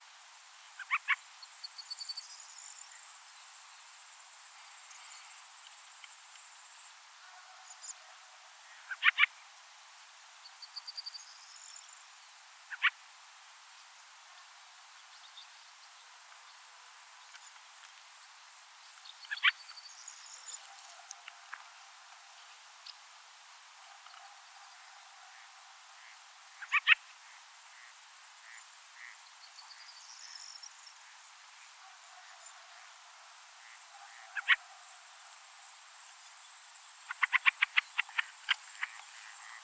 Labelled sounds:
Fieldfare (Turdus pilaris)
- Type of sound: call
- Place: Gmina Białowieża (near Białowieża), hajnowski, podlaskie, Poland
- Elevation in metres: 160
- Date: 2016-07-15 20:00